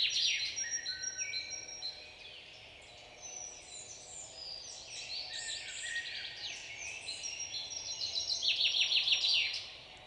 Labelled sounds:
Common Chaffinch (Fringilla coelebs)
- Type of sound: song